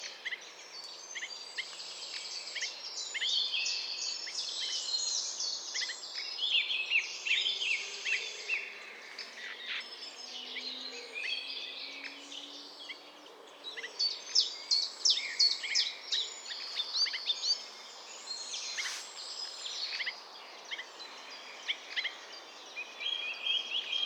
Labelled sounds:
Eurasian Blackcap (Sylvia atricapilla)
- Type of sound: flight call, nuptial call
- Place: Ville-d'Avray, Hauts-de-Seine, Île-de-France, France
- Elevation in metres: 130
- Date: 2020-05-06 07:00